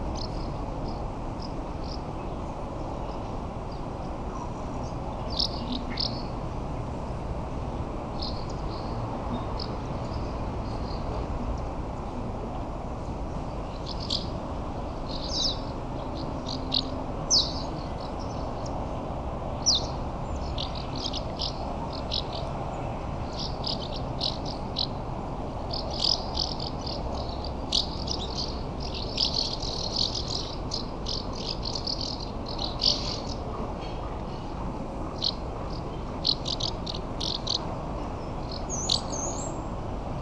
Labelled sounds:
Common House Martin (Delichon urbicum)
- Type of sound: call